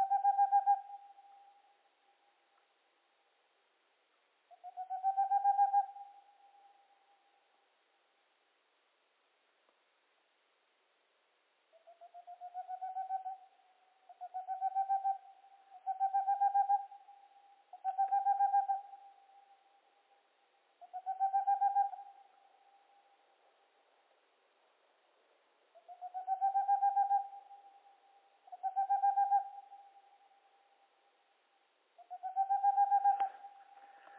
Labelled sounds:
Boreal Owl (Aegolius funereus)
- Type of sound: song